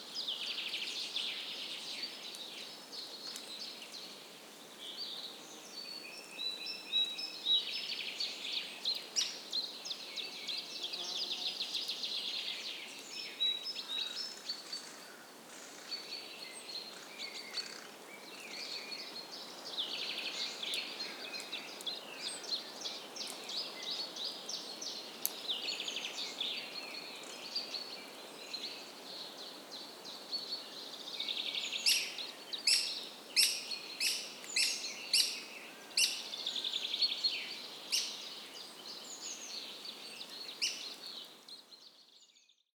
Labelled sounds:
Great Spotted Woodpecker (Dendrocopos major)
- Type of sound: call